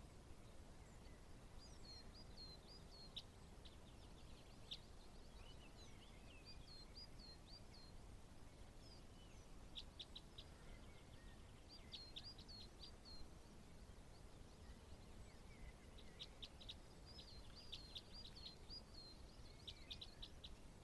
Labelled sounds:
Red Crossbill (Loxia curvirostra)